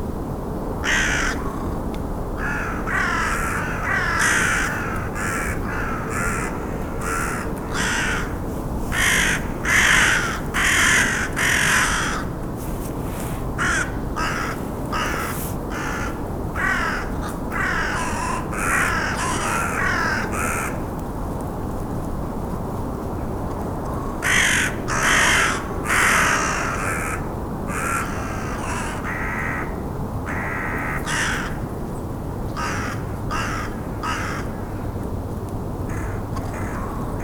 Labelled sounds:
Hooded Crow (Corvus cornix)